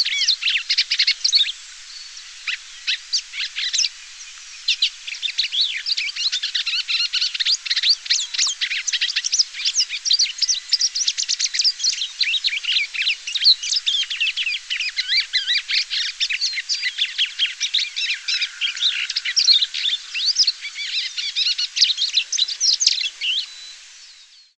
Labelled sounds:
Rusty-collared Seedeater (Sporophila collaris)
- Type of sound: song